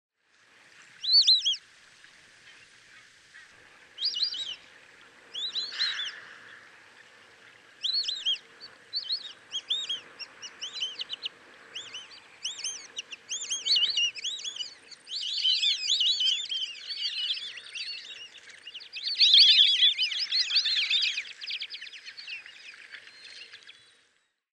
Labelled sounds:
White-faced Whistling Duck (Dendrocygna viduata)
- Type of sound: call
- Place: Mahango Game reserve, Namibia
- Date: 2016-11-18 9:00